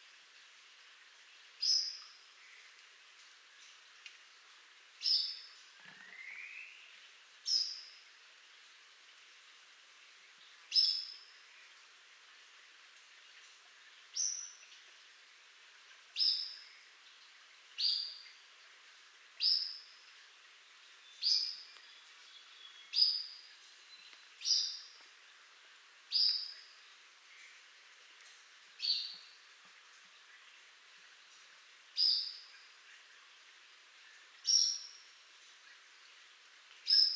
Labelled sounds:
Scaly-throated Foliage-gleaner (Anabacerthia variegaticeps)
- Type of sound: call